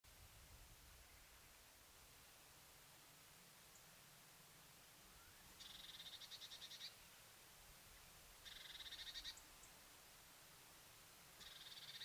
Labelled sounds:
Eurasian Blue Tit (Cyanistes caeruleus)
- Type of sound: alarm call
- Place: río jándula, sierra de andújar, jaén, andalucía, Spain
- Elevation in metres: 240
- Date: 2017-11-23
- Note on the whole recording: Grabado en un bosque mixto de encinas y pinos que rodea un río caudaloso